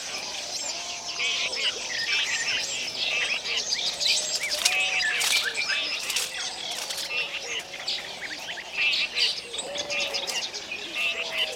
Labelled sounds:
Southern Fiscal (Lanius collaris)
- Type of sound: call